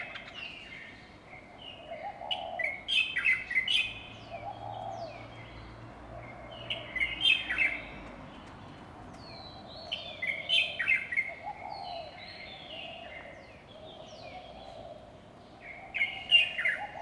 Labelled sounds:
Light-vented Bulbul (Pycnonotus sinensis)